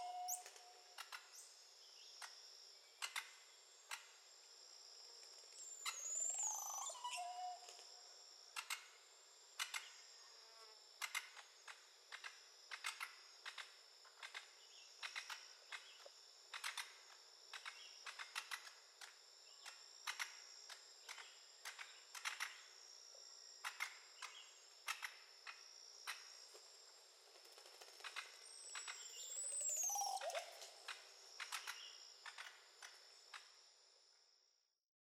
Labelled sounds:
Green Oropendola (Psarocolius viridis)